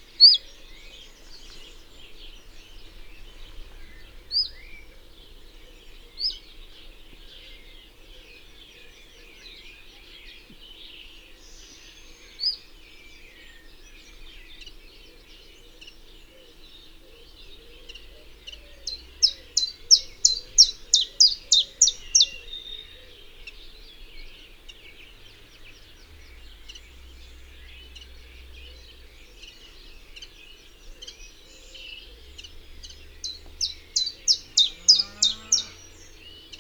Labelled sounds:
Common Chiffchaff (Phylloscopus collybita)